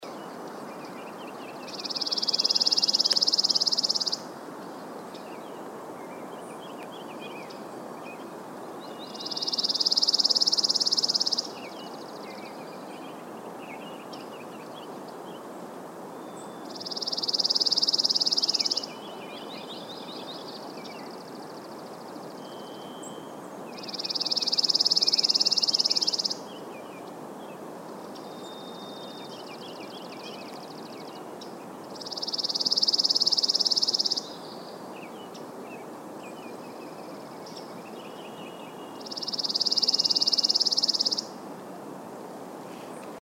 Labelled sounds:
Chipping Sparrow (Spizella passerina)
- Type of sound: call, song
- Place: Improvement District No. 12 (near Jasper), Division No. 15, Alberta, Canada
- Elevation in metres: 1400
- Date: 2018-05-21 07:00